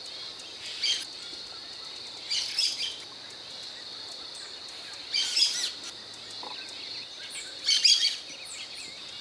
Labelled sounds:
Yellow-chevroned Parakeet (Brotogeris chiriri)
- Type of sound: call
- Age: adult
- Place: Caturaí-Goiás Rio dos peixes, Brazil
- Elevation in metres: 700
- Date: 2023-05-07 7:31
- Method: in the hand